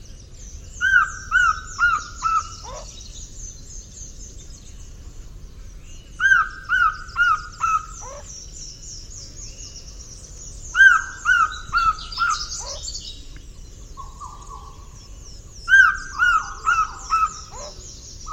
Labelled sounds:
Running Coua (Coua cursor)
- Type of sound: song
- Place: Spiny Forest, Mangily, Toliara, Madagascar
- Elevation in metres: 10
- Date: 2017-11-27 07:30